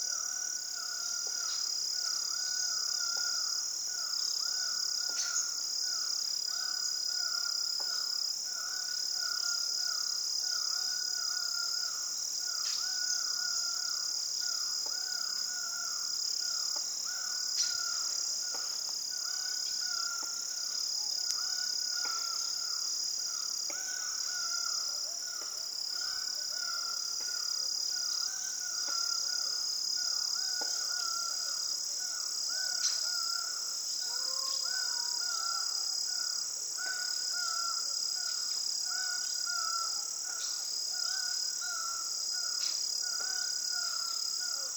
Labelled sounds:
Laughing Falcon (Herpetotheres cachinnans)
- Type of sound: call